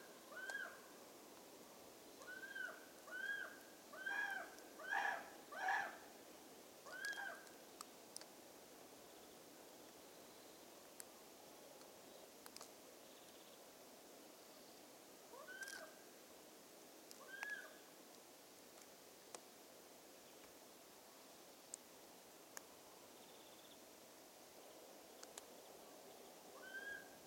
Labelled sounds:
Northern Goshawk (Accipiter gentilis)
- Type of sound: call